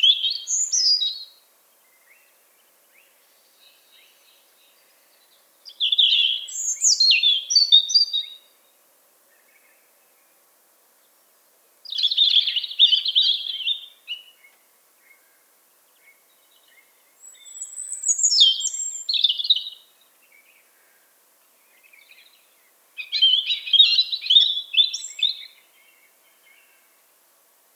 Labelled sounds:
European Robin (Erithacus rubecula)
- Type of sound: song